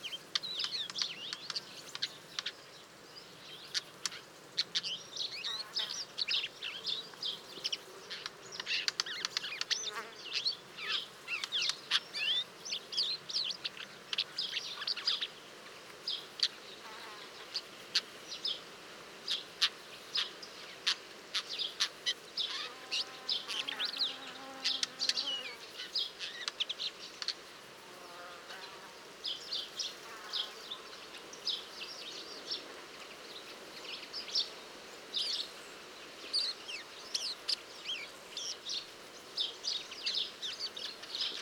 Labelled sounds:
Pied Wheatear (Oenanthe pleschanka)
- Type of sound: song